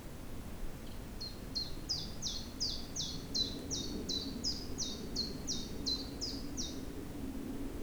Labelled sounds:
Common Chiffchaff (Phylloscopus collybita)
- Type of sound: song
- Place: Borský Mikuláš, Senica District, Trnava Region, Slovakia
- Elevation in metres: 200
- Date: 2023-07-15 14:00
- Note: a mixed woodland, low wind, +30 degrees Celsius, cloudy, high-passed